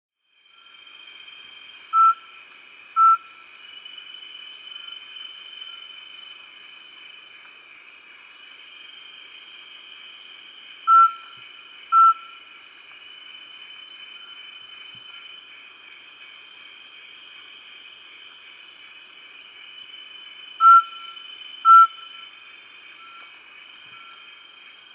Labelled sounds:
Mountain Scops Owl (Otus spilocephalus)
- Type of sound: song
- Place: Telecom loop. Fraser's Hill (Bukit Fraser), Pahang, Malaysia
- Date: 2014-05-25 06:00